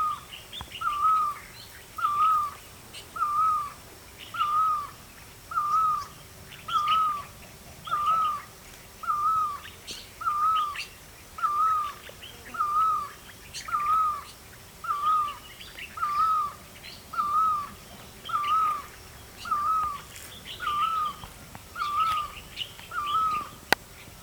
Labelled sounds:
Great Barbet (Psilopogon virens)
- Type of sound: call